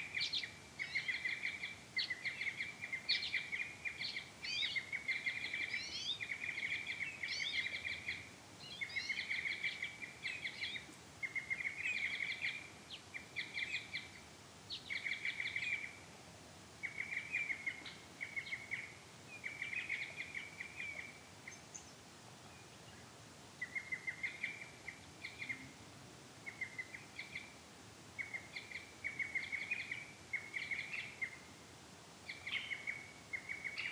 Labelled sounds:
Red Crossbill (Loxia curvirostra)